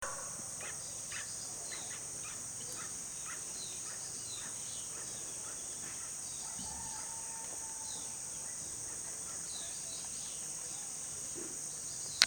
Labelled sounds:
Northern Mealy Amazon (Amazona guatemalae)
- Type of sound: song
- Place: Las Marias, Gracias a Dios Department, Honduras
- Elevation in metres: 150
- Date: 2016-09-22 06:00